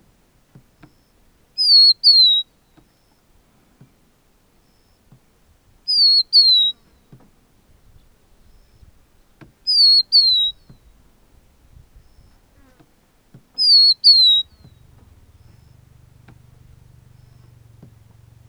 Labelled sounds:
Rufous-naped Lark (Mirafra africana)
- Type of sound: call